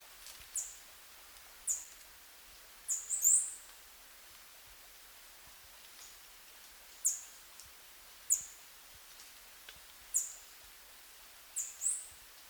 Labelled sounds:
Brown Tanager (Orchesticus abeillei)
- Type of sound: song
- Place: Doutor Pedrinho, Santa Catarina, Brazil
- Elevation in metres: 500
- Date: 2016-05-21 14:12